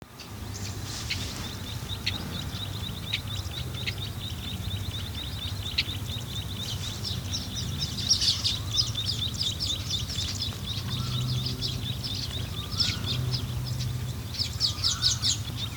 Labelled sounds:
Asian Golden Weaver (Ploceus hypoxanthus)
- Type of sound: call
- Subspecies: chryseus
- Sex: female, male
- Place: Tambon Rahaeng, Amphoe Lat Lum Kaeo, Chang Wat Pathum Thani, Thailand
- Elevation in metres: 10
- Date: 2018-02-09 10:30
- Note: Nesting by roadside on medium scrubs. Female with the 'chuk' call while male is the noisy one